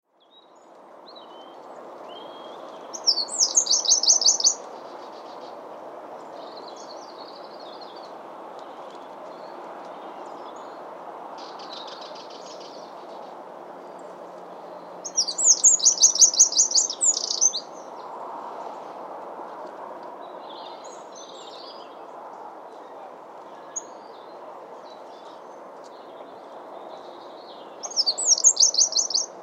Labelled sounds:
Eurasian Wren (Troglodytes troglodytes)
- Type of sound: song
- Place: Enseada de Espiñeiro, Arousa, Pontevedra, Galicia, Spain
- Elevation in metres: 0
- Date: 2022-01-28 18:30
- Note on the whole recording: Normalized -3dB, some saturation in the loud notes